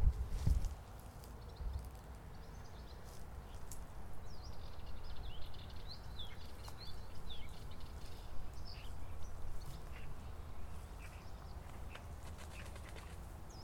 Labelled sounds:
Sardinian Warbler (Curruca melanocephala)
- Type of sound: song